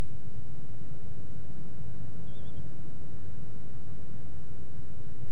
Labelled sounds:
American Golden Plover (Pluvialis dominica)
- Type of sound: nocturnal flight call
- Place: Carne, Wexford, County Wexford, Ireland
- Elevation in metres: 0
- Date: 2022-11-18 04:47